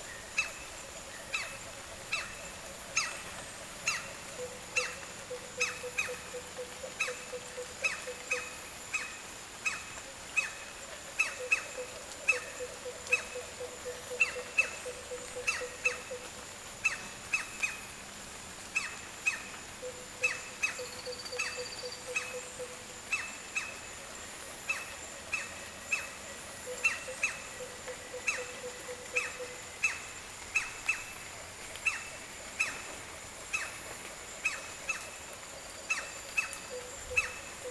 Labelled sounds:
White-bellied Woodpecker (Dryocopus javensis)
- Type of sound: call